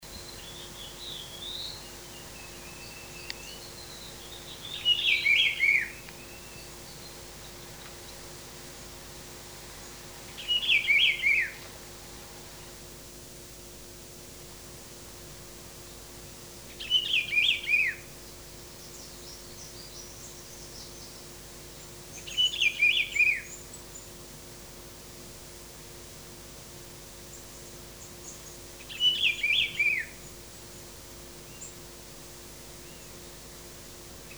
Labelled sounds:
Rufous-browed Peppershrike (Cyclarhis gujanensis)
- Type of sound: song
- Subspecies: gujanensis
- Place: Huánuco: Paty Trail, Peru
- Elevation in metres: 2050
- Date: 1983-08-09